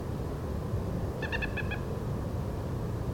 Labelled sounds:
Common Moorhen (Gallinula chloropus)
- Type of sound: nocturnal flight call
- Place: Arrondissement de Caen (near Feuguerolles-Bully), Calvados, Normandie, France
- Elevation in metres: 60
- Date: 2021-10-08 22:59